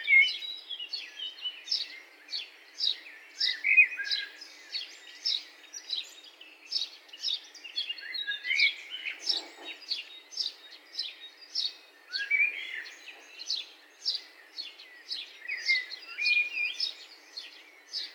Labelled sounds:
House Sparrow (Passer domesticus)